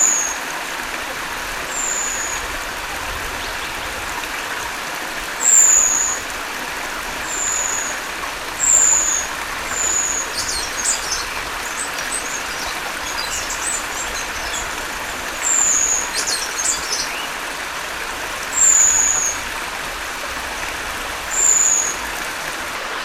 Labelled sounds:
Sri Lanka Whistling Thrush (Myophonus blighi)